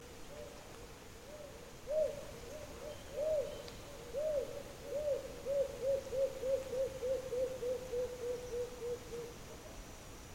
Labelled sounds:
Purple-capped Fruit Dove (Ptilinopus ponapensis)
- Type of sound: song
- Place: NE Ridge Pohnpei, Micronesia
- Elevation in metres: 606
- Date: 2010-12-07 07:00